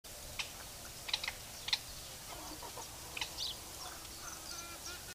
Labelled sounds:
Common Moorhen (Gallinula chloropus)
- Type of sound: call
- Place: brazo del este, sevilla, andalucía, Spain
- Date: 2016-01-22